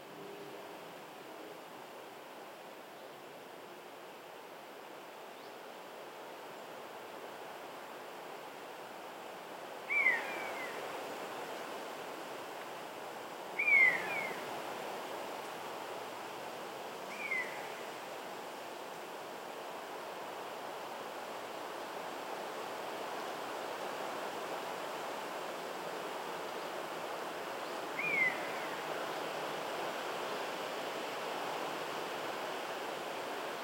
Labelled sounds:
Common Buzzard (Buteo buteo)
- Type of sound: call